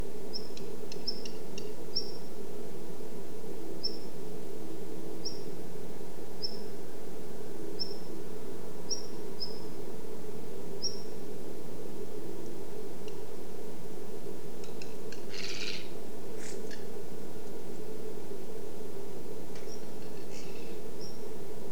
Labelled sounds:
Black Redstart (Phoenicurus ochruros)
- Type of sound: aberrant, call
- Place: Beaumont-lès-Valence, Drôme, Auvergne-Rhône-Alpes, France
- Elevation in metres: 150
- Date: 2020-04-09 05:09